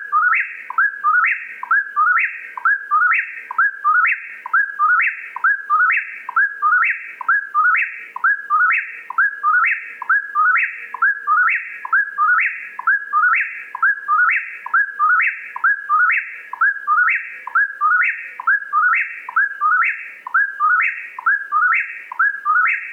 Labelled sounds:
Eastern Whip-poor-will (Antrostomus vociferus)
- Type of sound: song